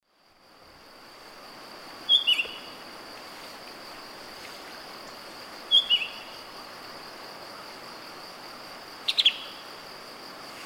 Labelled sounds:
Striated Bulbul (Alcurus striatus)
- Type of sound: song
- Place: KM38 Roadside, Doi Inthanon National Park, Thailand
- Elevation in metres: 1700
- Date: 2014-07-07 17:45
- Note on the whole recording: Individual calling from a high vantage point atop a dead tree. Same individual as XC186653